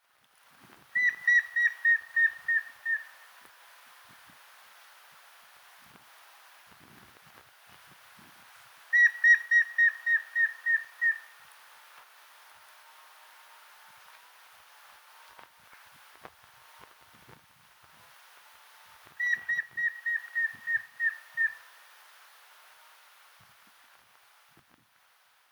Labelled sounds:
Grey-headed Woodpecker (Picus canus)
- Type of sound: song
- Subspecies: hessei
- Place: Phou Sam Soum (pine forest), Xiangkhouang, Laos
- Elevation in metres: 1800
- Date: 2021-01-18 17:30
- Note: Singing in the valley, quite distant. Aka "Black-naped Woodpecker" P. guerini if treated as separate species